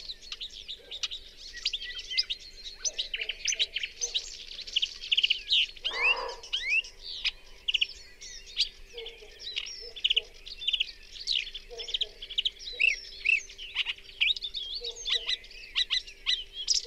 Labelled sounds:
Marsh Warbler (Acrocephalus palustris)
- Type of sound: song